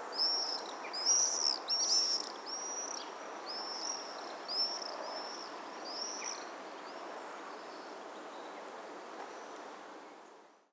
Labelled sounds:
Common Swift (Apus apus)
- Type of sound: call